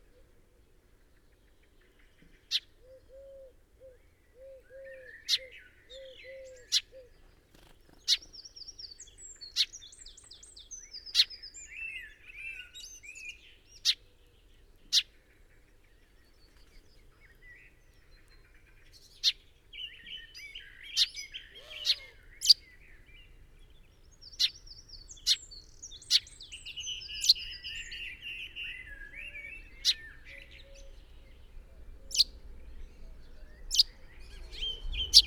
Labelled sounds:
Eurasian Tree Sparrow (Passer montanus)
- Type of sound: call
- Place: Ryedale District (near Helperthorpe), North Yorkshire, England, United Kingdom
- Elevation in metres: 80
- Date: 2013-05-18 06:47